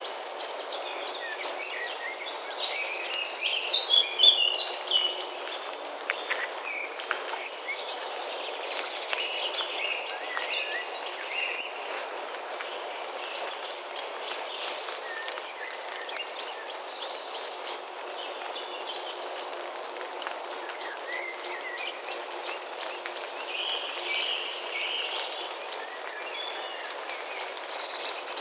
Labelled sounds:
Great Tit (Parus major)
- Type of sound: song
- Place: Augsburg, Siebentischwald, south-west Schiessplatzheide, Germany
- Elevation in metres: 500
- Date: 2014-05-15 07:30